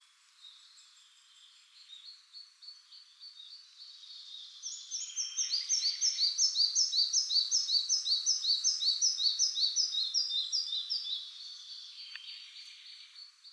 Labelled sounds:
Red-breasted Flycatcher (Ficedula parva)
- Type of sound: song
- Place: Castricum, Castricum, Noord-Holland, Netherlands
- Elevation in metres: 20
- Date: 2014-05-25 13:49